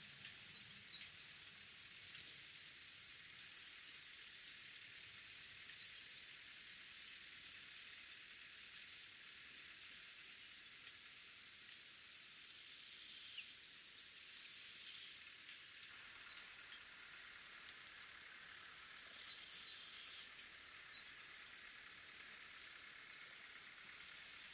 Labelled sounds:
Great Tit (Parus major)